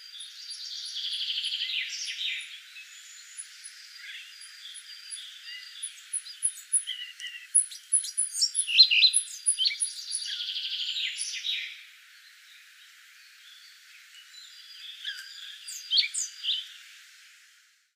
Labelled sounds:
European Pied Flycatcher (Ficedula hypoleuca)
- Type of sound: subsong